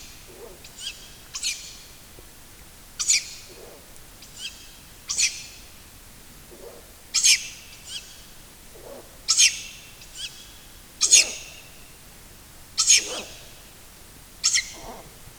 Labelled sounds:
Ural Owl (Strix uralensis)